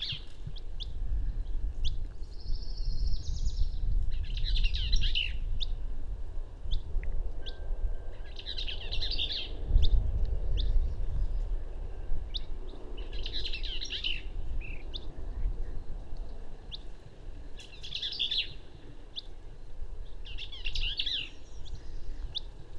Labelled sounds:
Bell's Vireo (Vireo bellii)